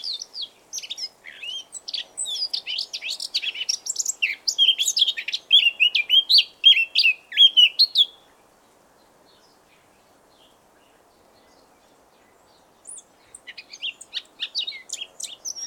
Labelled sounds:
Eurasian Blackcap (Sylvia atricapilla)
- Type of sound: song